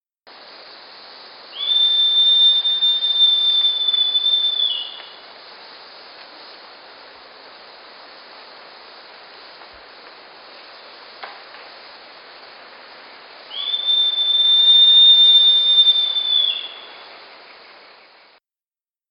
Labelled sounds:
Great Black Hawk (Buteogallus urubitinga)
- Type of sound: call
- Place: BDFFP, Amazonas state, Brazil
- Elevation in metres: 110